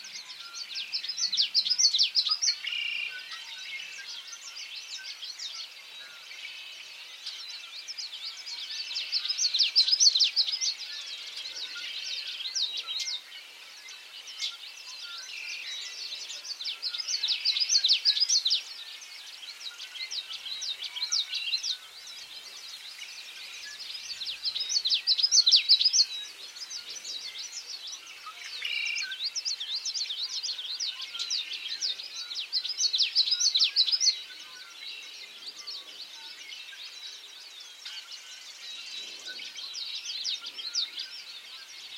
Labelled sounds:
Common Yellowthroat (Geothlypis trichas)
- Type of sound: call, song
- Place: Las Animas, Bent County, Colorado, United States
- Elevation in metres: 1200
- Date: 2014-06-06 20:30